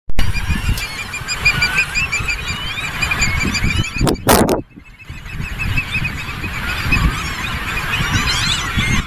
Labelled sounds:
American Oystercatcher (Haematopus palliatus)
- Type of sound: Flight call
- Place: Desembocadura del Rio Maipo, Quinta region, Chile
- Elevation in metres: 0
- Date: 2007-04-19 18:00